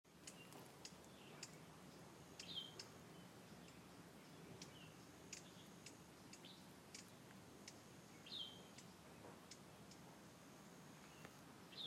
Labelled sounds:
Brown-flanked Bush Warbler (Horornis fortipes)
- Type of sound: call
- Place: Hong Kong, Yuen Long District, New Territories, China
- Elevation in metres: 0
- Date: 2017-12-05 13:00